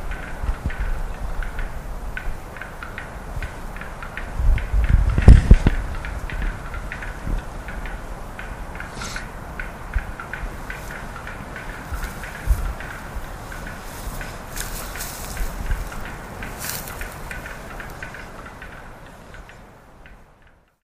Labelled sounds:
Black-billed Capercaillie (Tetrao urogalloides)
- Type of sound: song